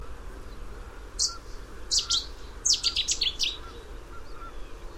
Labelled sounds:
Cetti's Warbler (Cettia cetti)
- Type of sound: Song
- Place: Lodmoor, Dorset, United Kingdom
- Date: 2011-05-21 19:00